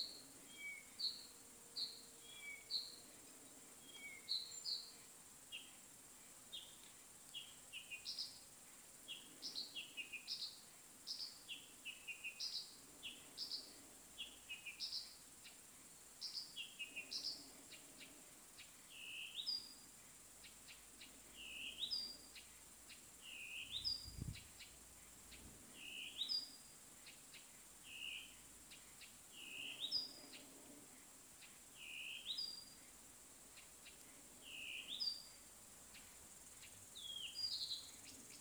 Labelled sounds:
Blyth's Reed Warbler (Acrocephalus dumetorum)
- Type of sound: song